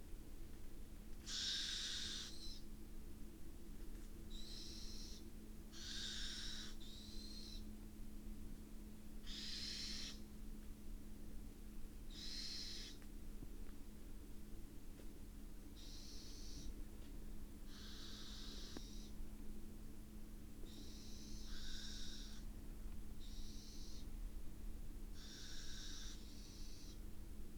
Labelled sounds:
Little Owl (Athene noctua)
- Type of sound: call